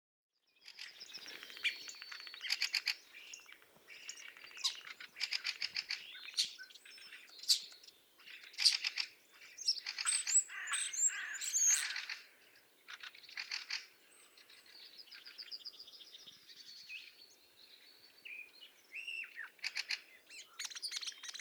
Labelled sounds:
Common Starling (Sturnus vulgaris)
- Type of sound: song
- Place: Helgøya, Ringsaker, Hedmark, Norway
- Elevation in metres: 280
- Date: 2016-04-24 06:40